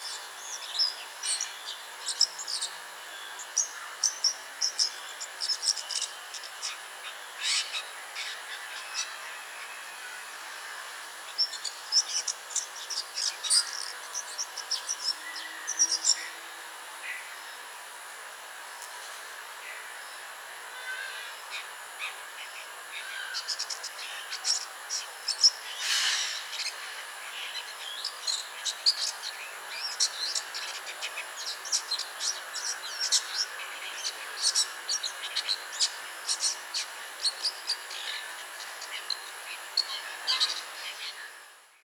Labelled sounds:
Brown Shrike (Lanius cristatus)
- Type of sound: song, subsong
- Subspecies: cristatus
- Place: Bukit Gombak Park Community Garden (near Singapore), Singapore
- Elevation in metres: 40
- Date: 2024-03-24 18:30